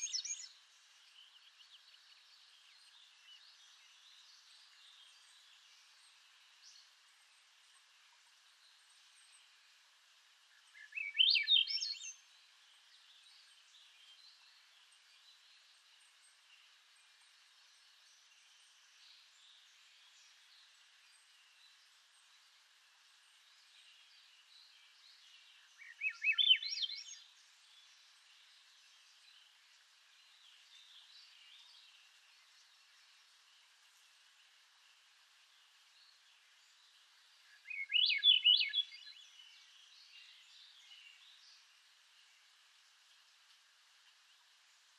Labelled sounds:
Swainson's Thrush (Catharus ustulatus)
- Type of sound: song